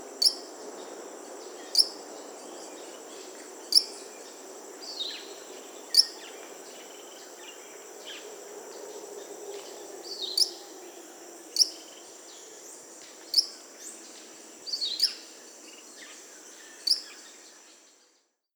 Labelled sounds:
Black-capped Pygmy Tyrant (Myiornis atricapillus)
- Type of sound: call
- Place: Achiote Road, Colón, Panama
- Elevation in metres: 110
- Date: 2019-01-26 06:30